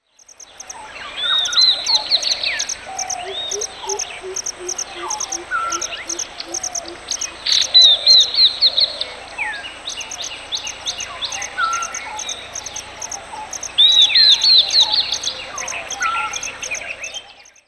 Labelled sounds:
Chestnut-capped Babbler (Timalia pileata)
- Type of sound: call
- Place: Chitwan (near Ratnanagar), Narayani, Central Region, Nepal
- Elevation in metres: 190
- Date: 2012-03-29 08:00